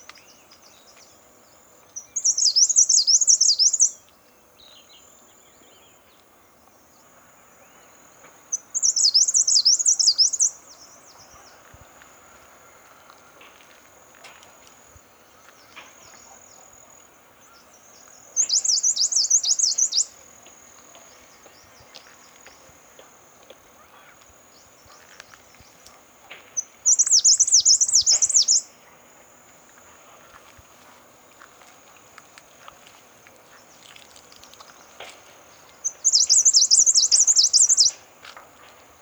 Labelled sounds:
Blyth's Leaf Warbler (Phylloscopus reguloides)
- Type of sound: song